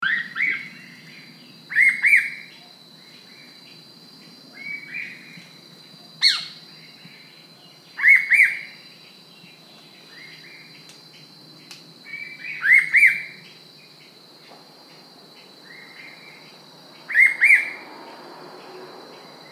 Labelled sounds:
Ornate Pitta (Pitta concinna)
- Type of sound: call, song
- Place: FLores: near Puarlolo Telecom Station, Indonesia
- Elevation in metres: 950
- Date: 2012-08-15 08:20
- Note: At least three birds "singing" on this track - the two nearest birds have distinctly different sounding songs that might indicate a pair. There are also a few call notes on this track. Same birds as on XC121784